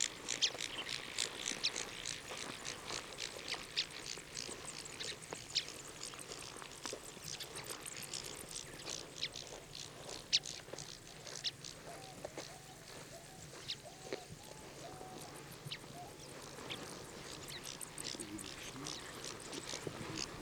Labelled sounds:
Blyth's Pipit (Anthus godlewskii)
- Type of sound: flight call
- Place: Ögiy, Ulziit, Arkhangai, Mongolia
- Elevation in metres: 1300
- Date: 2022-09-09 08:00